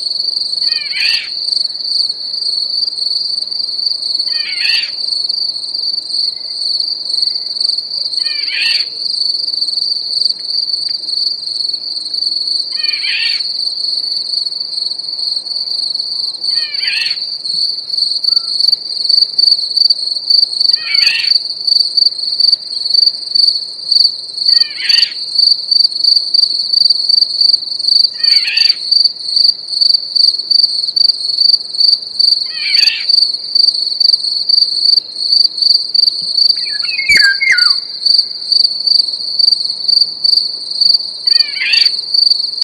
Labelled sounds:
Eurasian Golden Oriole (Oriolus oriolus)